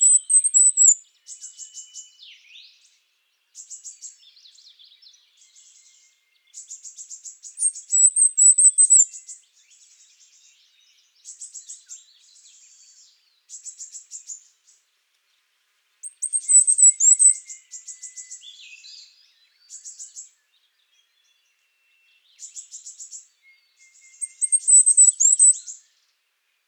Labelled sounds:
Chestnut-crowned Warbler (Phylloscopus castaniceps)
- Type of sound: song